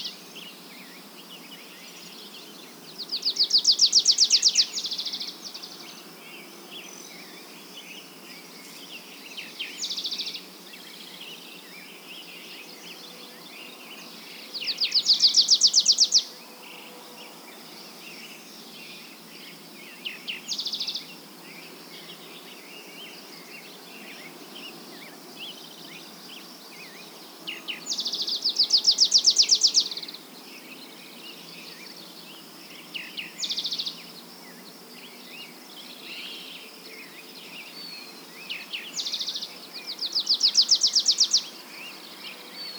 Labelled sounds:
Grace's Warbler (Setophaga graciae)
- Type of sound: song